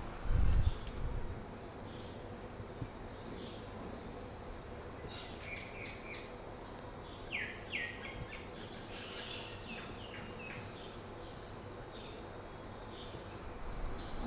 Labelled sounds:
Common Myna (Acridotheres tristis)
- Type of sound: song